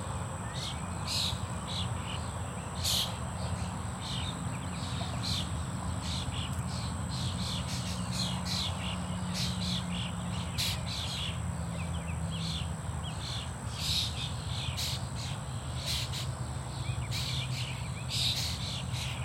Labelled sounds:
Common Starling (Sturnus vulgaris)